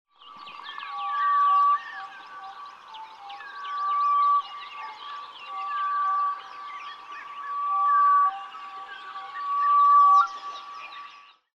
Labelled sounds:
Grey-headed Bushshrike (Malaconotus blanchoti)